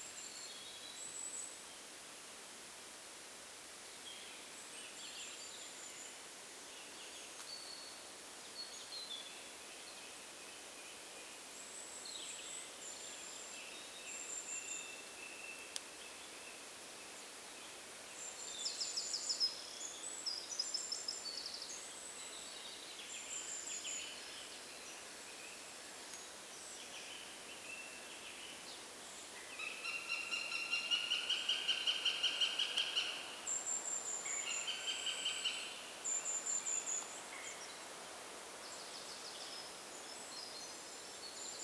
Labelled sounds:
Northern Goshawk (Accipiter gentilis)
- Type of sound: song